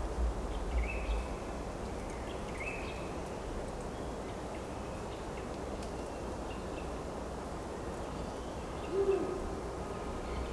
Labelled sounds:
Ural Owl (Strix uralensis)